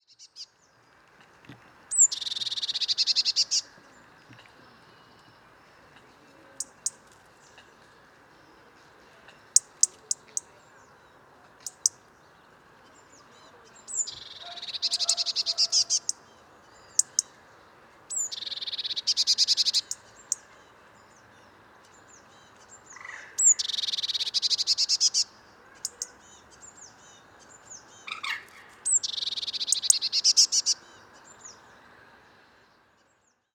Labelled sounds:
Eurasian Blue Tit (Cyanistes caeruleus)
- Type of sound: alarm call
- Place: Great Britain (near Saint Mellons), Cardiff, Wales, United Kingdom
- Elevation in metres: 10
- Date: 2022-01-22 09:14